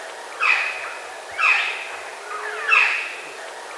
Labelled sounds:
Greater Yellownape (Chrysophlegma flavinucha)
- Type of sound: call
- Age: adult
- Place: Soraipung, Dehing Patkai Wildlife Sanctuary, Assam, India
- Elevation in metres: 170
- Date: 2024-02-10 10:00